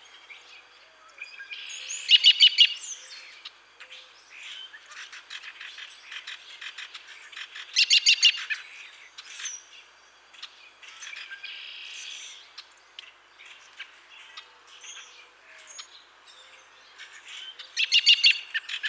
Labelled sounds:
American Robin (Turdus migratorius)
- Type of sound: call